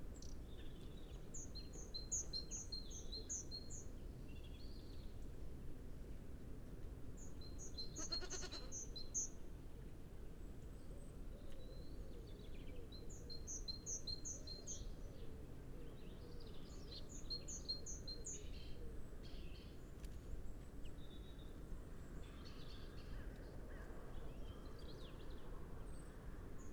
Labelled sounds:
Great Tit (Parus major)
- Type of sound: song
- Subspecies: newtoni
- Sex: male
- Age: adult
- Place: Ryedale District (near Helperthorpe), North Yorkshire, England, United Kingdom
- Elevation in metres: 80
- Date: 2024-01-14 07:58
- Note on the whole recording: Great tit song ... not edited ... background noise ... and a goat